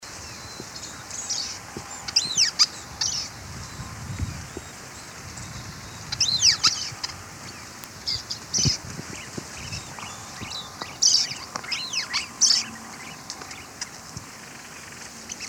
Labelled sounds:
Grey-and-white Tyrannulet (Pseudelaenia leucospodia)
- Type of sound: call
- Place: Guayas: 3 km E Punta Blanca, Ecuador
- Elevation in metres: 20
- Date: 1993-04-23 17:03